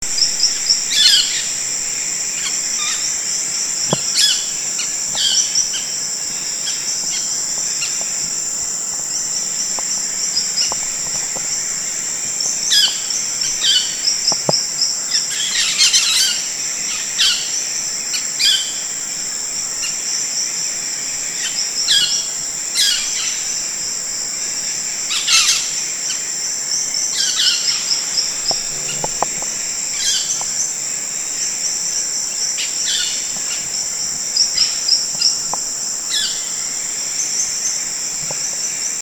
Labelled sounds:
Santarem Parakeet (Pyrrhura amazonum)
- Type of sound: call
- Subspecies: snethlageae
- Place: Cujubim, Rondônia, Brazil
- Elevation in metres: 110
- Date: 2014-11-05 07:00